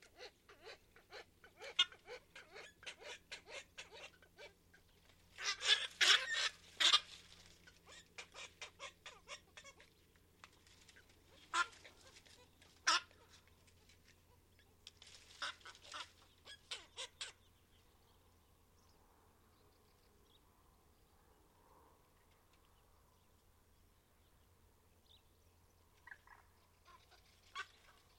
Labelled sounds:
Black-crowned Night Heron (Nycticorax nycticorax)
- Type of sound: call
- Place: Área Metropolitana de Sevilla (near La Puebla del Río), Sevilla, Andalucía, Spain
- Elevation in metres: 10
- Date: 2015-02-20 10:00
- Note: Calls during day rest in "colony - dormitory" of ±30 ind. Telinga PRO 5 PIP